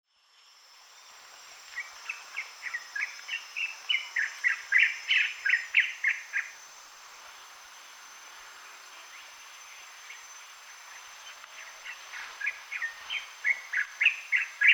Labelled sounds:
Yellow-whiskered Greenbul (Eurillas latirostris)
- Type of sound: call, song
- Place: School Trail, Ruhija, Bwindi Impenetrable Forest, Uganda
- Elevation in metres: 2300
- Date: 2015-02-26 15:58
- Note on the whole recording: Presumably same individual as in XC236845. Habitat: disturbed montane forest, plantation